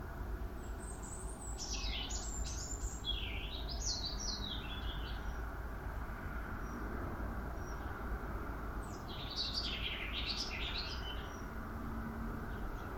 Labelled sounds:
European Robin (Erithacus rubecula)
- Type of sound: call, song
- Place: Region Hannover (near Uetze), Niedersachsen, Germany
- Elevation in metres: 60
- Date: 2021-02-22 07:35